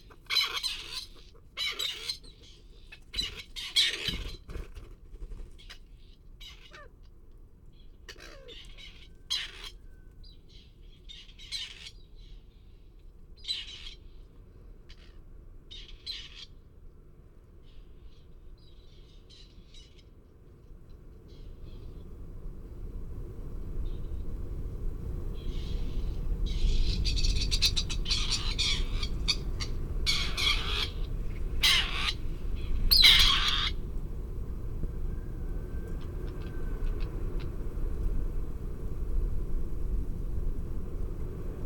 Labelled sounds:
Grey Partridge (Perdix perdix)
- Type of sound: call